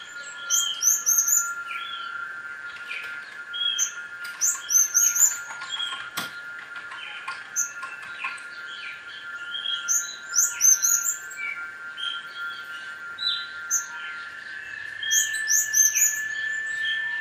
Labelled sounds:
Crowned Slaty Flycatcher (Griseotyrannus aurantioatrocristatus)
- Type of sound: song